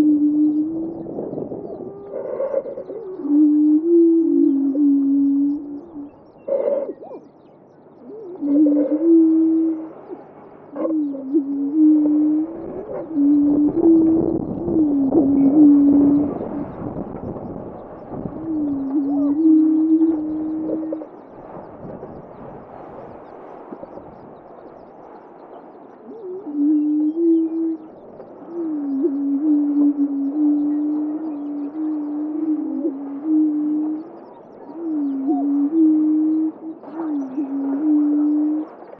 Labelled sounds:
Greater Prairie Chicken (Tympanuchus cupido)
- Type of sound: call